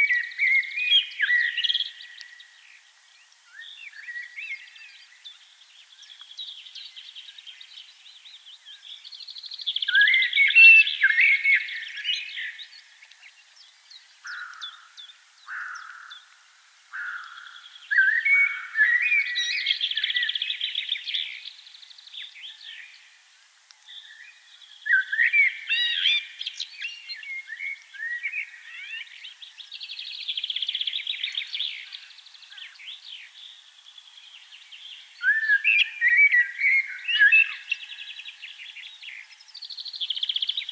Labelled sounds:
Common Blackbird (Turdus merula)
- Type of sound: song